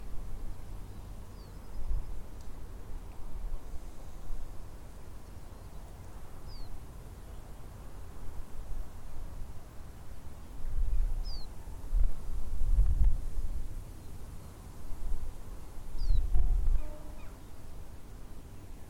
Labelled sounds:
Eurasian Siskin (Spinus spinus)
- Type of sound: flight call
- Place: Filey, North Yorkshire, England, United Kingdom
- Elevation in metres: 40
- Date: 2020-06-20 06:45